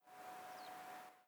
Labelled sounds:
Eurasian Skylark (Alauda arvensis)
- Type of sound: flight call
- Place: Monument A Georges Brugmann (near Jette), Bruxelles, Belgium
- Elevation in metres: 40
- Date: 2018-10-16 03:16